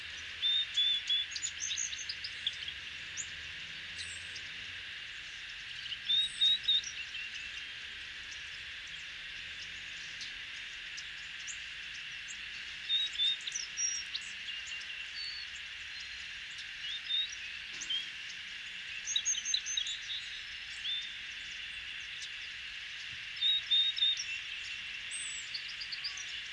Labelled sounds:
Song Sparrow (Melospiza melodia)
- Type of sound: subsong
- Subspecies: mexicana
- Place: Iztapalapa (near Ciudad de México), Ciudad de México, Mexico
- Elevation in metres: 2200
- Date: 2021-12-07 08:30